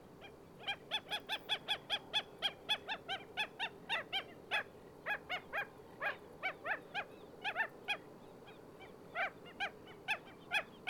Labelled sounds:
White-backed Stilt (Himantopus melanurus)
- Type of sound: alarm call, call
- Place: Arroyo Ludueña, Funes, Santa Fe, Argentina
- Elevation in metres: 20
- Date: 2022-08-25 22:30
- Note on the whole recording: Varios individuos sobre el arroyo vocalizando por mi presencia en una noche oscura sin luna. Several individuals on the river vocalizing for my presence on a dark, moonless night